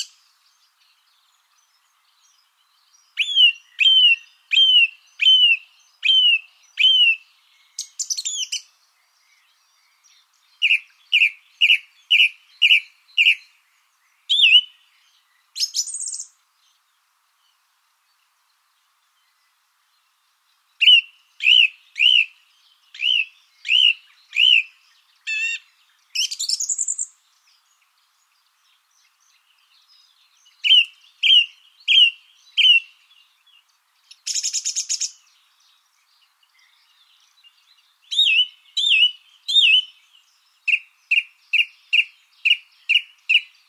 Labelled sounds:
Song Thrush (Turdus philomelos)
- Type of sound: song